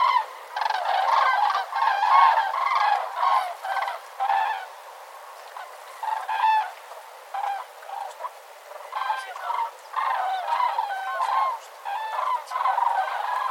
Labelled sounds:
Common Crane (Grus grus)
- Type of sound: flight call